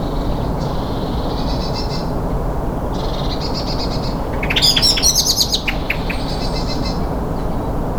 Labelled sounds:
Common Blackbird (Turdus merula)
- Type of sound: flight call
- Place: Stockholm, Sweden
- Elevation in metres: 20
- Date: 2024-02-26 10:00